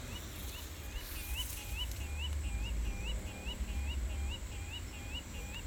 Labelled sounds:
Red-chested Flufftail (Sarothrura rufa)
- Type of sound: call
- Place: Golf Course, Maputo, Maputo, Mozambique
- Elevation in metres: 10
- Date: 2019-01-27 06:30